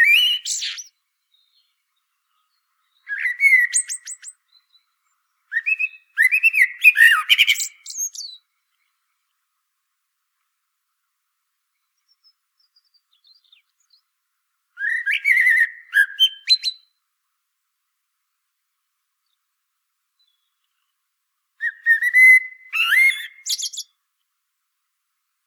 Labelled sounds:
Common Blackbird (Turdus merula)
- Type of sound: song